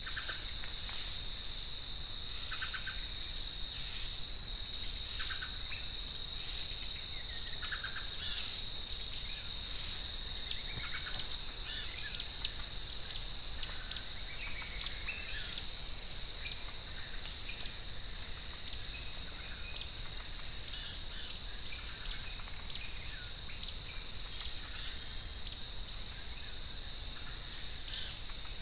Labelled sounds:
Red-legged Honeycreeper (Cyanerpes cyaneus)
- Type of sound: call
- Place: Bonampak, Chiapas, Mexico
- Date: 2003-04-10 18:00
- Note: ID certainty 100%. (Archiv. tape 165 side B track 14 seq. A)